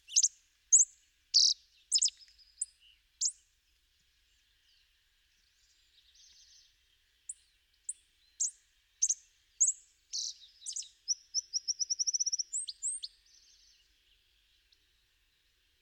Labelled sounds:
Botteri's Sparrow (Peucaea botterii)
- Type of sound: song